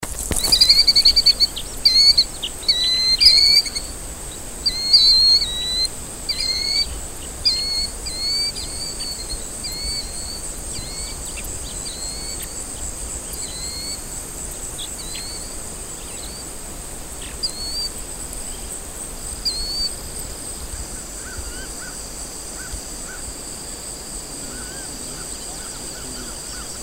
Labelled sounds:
Killdeer (Charadrius vociferus)
- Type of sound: call
- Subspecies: vociferus
- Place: Chota Wildlife Refuge, Tennessee, United States
- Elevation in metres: 100
- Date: 2010-07-28
- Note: Several flushing with Least Sandpipers